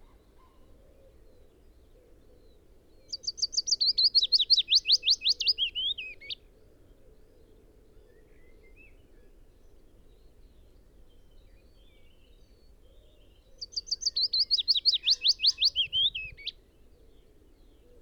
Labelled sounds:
Willow Warbler (Phylloscopus trochilus)
- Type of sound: song